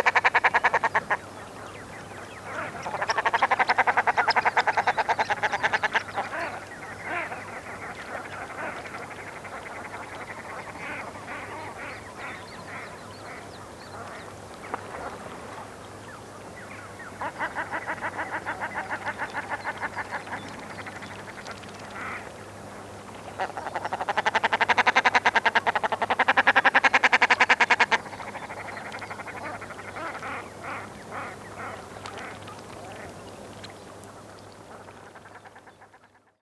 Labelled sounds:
Common Shelduck (Tadorna tadorna)
- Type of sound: call